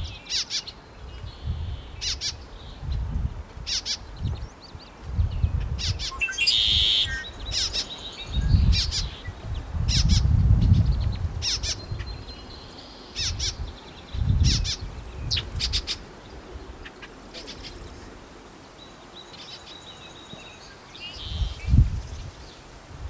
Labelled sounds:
Red-winged Blackbird (Agelaius phoeniceus)